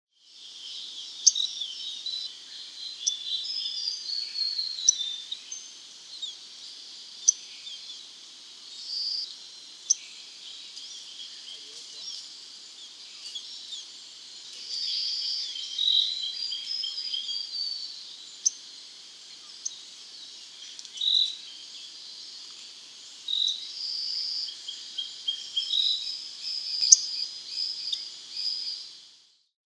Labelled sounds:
Usambara Hyliota (Hyliota usambara)
- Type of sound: call
- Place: East Usambara lowland forest, Tanga, Tanzania
- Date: 2019-11-06 08:00